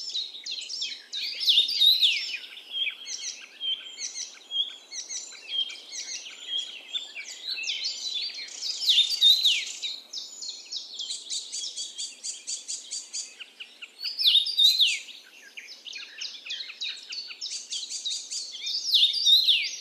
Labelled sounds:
Common Rosefinch (Carpodacus erythrinus)
- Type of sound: song